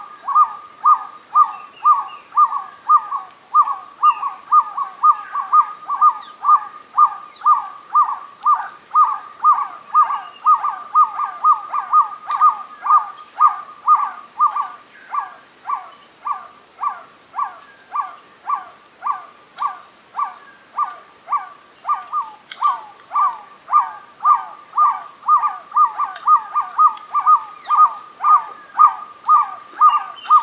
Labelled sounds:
Black-tailed Trogon (Trogon melanurus)
- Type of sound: song
- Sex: male
- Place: Araguaína, State of Tocantins Campus UFT, Brazil
- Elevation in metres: 260
- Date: 2019-07-18 8:39